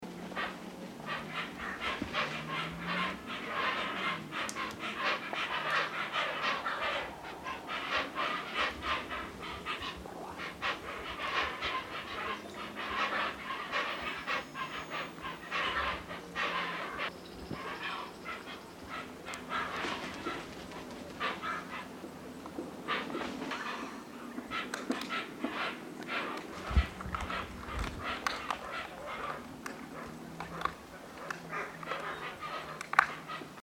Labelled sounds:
Hoatzin (Opisthocomus hoazin)
- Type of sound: call
- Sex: female, male
- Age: adult
- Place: Vila Bela da Santíssima Trindade, State of Mato Grosso, Brazil
- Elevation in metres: 200
- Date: 2020-11-05 08:00